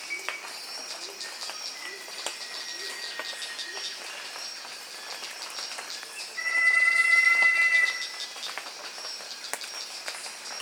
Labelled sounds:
Banded Yellow Robin (Gennaeodryas placens)